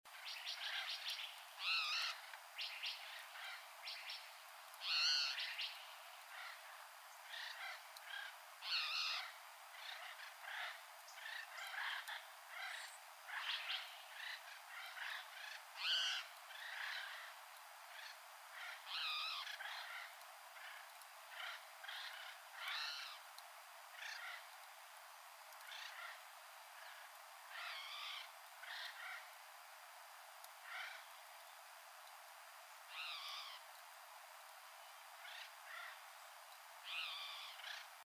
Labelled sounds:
Spotted Towhee (Pipilo maculatus)
- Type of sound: call
- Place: Portal, Arizona, United States
- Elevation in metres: 1400
- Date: 2011-10-27 06:26
- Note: wintering bird (which includes the local breeders and migrants)